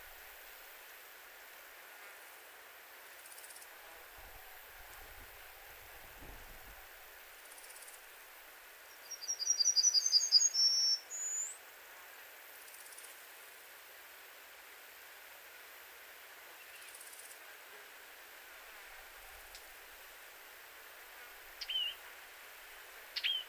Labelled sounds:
Yellowhammer (Emberiza citrinella)
- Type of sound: song